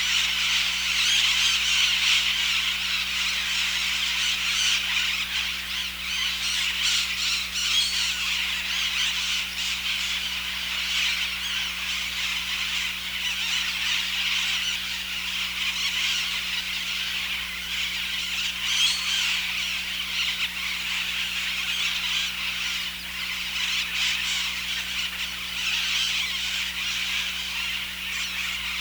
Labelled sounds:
Blue-crowned Parakeet (Thectocercus acuticaudatus)
- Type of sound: flight call